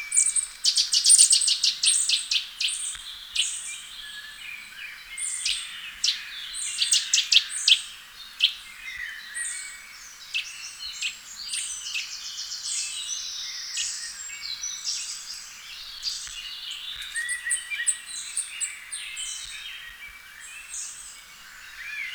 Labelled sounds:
Eurasian Nuthatch (Sitta europaea)
- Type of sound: call
- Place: Northaw, Herts, United Kingdom
- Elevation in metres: 120
- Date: 2023-06-12 08:22